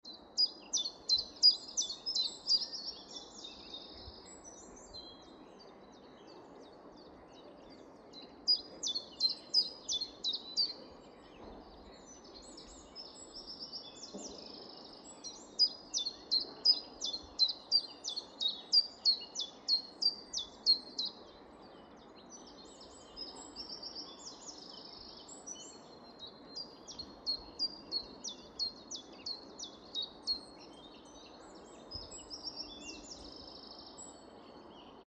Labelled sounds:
Common Chiffchaff (Phylloscopus collybita)
- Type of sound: song
- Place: Gmina Pszczyna (near Pszczyna), pszczyński, śląskie, Poland
- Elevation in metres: 240
- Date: 2016-04-04 08:00